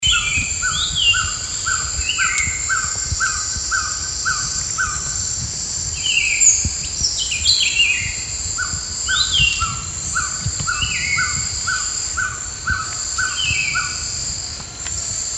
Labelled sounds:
Amazonian Trogon (Trogon ramonianus)
- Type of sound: song, songs
- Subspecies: crissalis
- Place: Orellana: 'Maxus' road km 37 (27 km SSE Pompeya), Ecuador
- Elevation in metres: 250
- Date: 1994-07-18